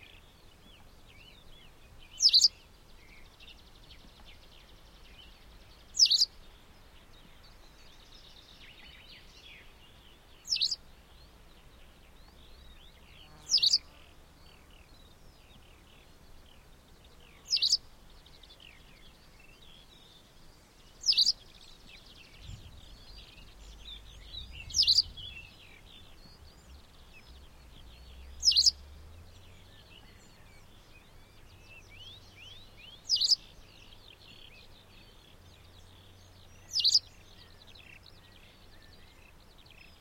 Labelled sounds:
White Wagtail (Motacilla alba)
- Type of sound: call